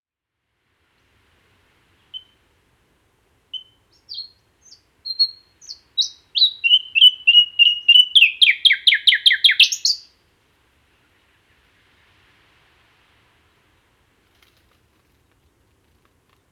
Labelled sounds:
Noisy Scrubbird (Atrichornis clamosus)
- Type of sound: song
- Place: Arpenteur Nature Reserve, Cheynes Beach, Western Australia, Australia
- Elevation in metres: 0
- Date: 2017-07-27 07:30